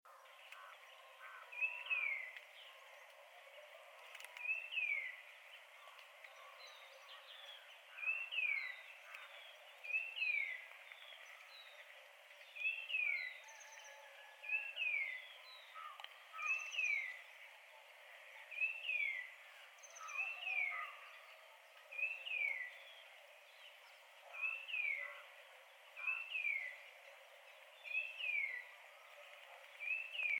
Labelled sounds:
Puff-throated Babbler (Pellorneum ruficeps)
- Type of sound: song
- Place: Dehradun, Dehradun, Uttarakhand, India
- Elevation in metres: 600
- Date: 2018-02-17 07:00
- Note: Recording was edited to reduce hiss. Scrubby Woodfordia fruticosa and Lantana camara at the edge of a man-made lake. Calling from ground level amongst leaf-litter. Cool (12 degrees C) and clear morning